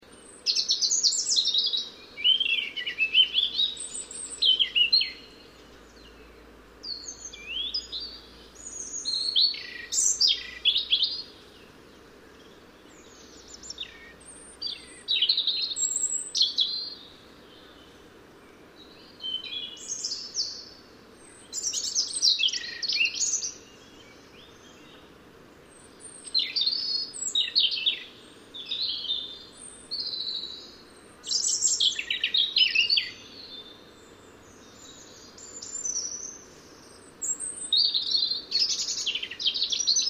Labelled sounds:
European Robin (Erithacus rubecula)
- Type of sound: song
- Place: Torrent de Masquefa, Spain
- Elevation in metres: 180
- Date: 2015-04-11 12:12